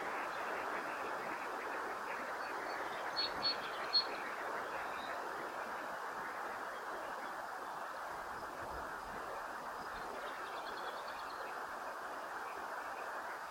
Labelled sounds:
Semicollared Flycatcher (Ficedula semitorquata)
- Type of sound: song